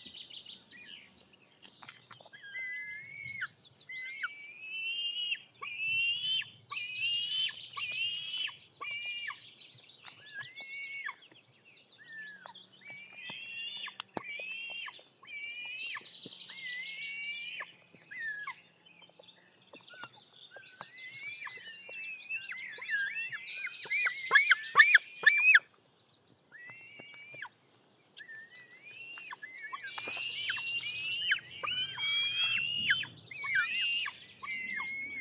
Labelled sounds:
White-tailed Eagle (Haliaeetus albicilla)
- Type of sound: begging call
- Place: Saunja, Noarootsi Parish, Lääne maakond, Estonia
- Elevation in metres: 0
- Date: 2016-06-22 11:25
- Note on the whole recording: Part of a feeding session of 56 minutes. No adult calls. The young are 10 weeks old and near fledging. Recorded from webcam White-tailed eagle (Merikotkas), Saunja bay, Lääne County, Estonia